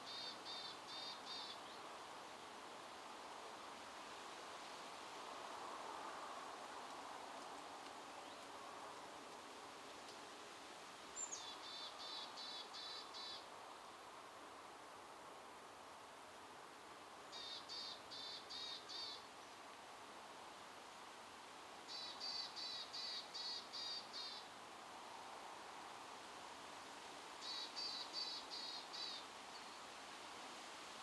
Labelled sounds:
Willow Tit (Poecile montanus)
- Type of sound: call
- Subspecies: kleinschmidti
- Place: Lochmaben, Dumfries and Galloway, Scotland, United Kingdom
- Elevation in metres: 40
- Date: 2021-09-04 11:00